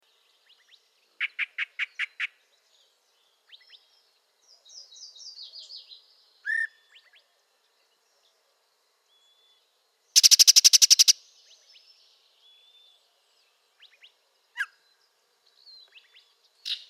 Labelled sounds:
Curve-billed Thrasher (Toxostoma curvirostre)
- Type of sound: call
- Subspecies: celsum
- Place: Leslie Canyon National Wildlife Refuge, Cochise County, Arizona, United States
- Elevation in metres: 1400
- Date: 2020-07-16 05:44